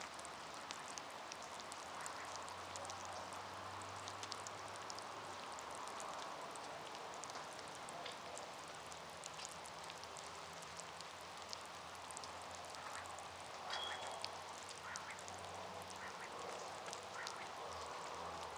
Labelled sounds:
Common Quail (Coturnix coturnix)
- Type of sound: nocturnal flight call
- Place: Cours Vertes (near Raizeux), Yvelines, Île-de-France, France
- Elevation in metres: 130
- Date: 2023-04-13 23:30